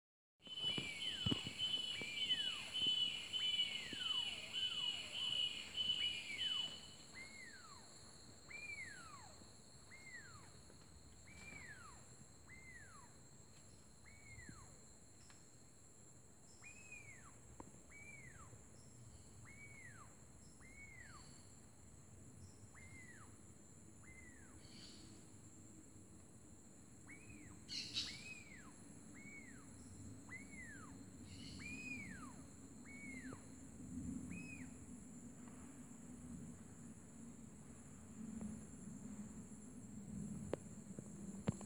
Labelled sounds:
Blue-billed Curassow (Crax alberti)
- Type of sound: call
- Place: El Paujil ProAves reserve, Colombia
- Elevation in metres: 240
- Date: 2016-07-21 15:00
- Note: Natural call, Male